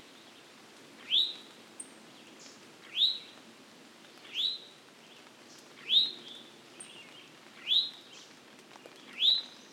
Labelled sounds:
Eastern Towhee (Pipilo erythrophthalmus)
- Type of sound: call
- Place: October Mountain State Forest, Washington, Berkshire County, Massachusetts, United States
- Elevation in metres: 500
- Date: 2010-06-05